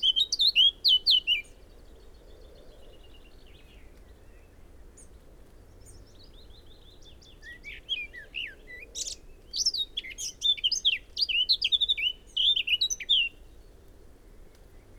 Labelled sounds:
Eurasian Blackcap (Sylvia atricapilla)
- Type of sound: song